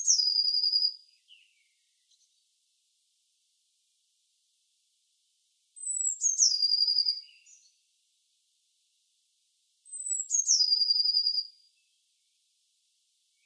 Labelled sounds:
Eurasian Blue Tit (Cyanistes caeruleus)
- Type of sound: song